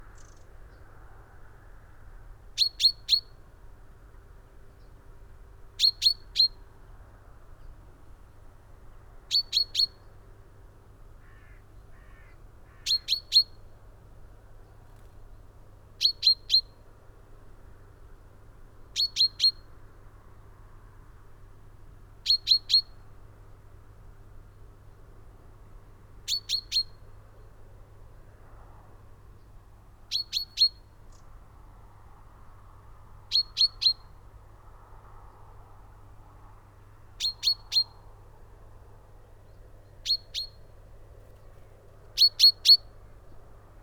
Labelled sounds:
Common Chaffinch (Fringilla coelebs)
- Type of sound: call
- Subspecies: coelebs
- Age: adult
- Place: Ryedale Disrict, (near Helperthorpe), North Yorkshire, England, United Kingdom
- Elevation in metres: 80
- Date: 2021-01-26 08:40